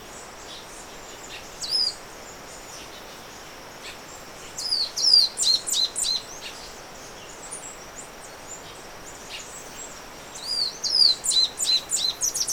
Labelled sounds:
Tricolored Brushfinch (Atlapetes tricolor)
- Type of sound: song